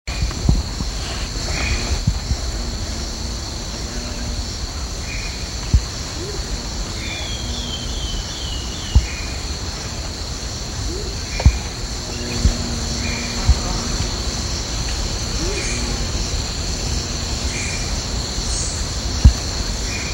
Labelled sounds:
Chestnut-crowned Becard (Pachyramphus castaneus)
- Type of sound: call, song
- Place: Heath River Wildlife Center, Rio Heath, La Paz, Bolivia
- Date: 2005-04-24 7:18
- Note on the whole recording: before and after playback